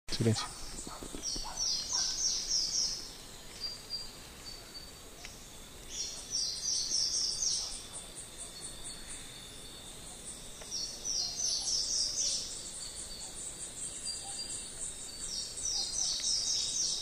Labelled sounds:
Slate-throated Whitestart (Myioborus miniatus)
- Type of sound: song
- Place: Finca Buenos Aires, Vereda Bremen, Municipio de Matanza, Santander, Colombia
- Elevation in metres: 1600
- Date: 2007-06-16 05:30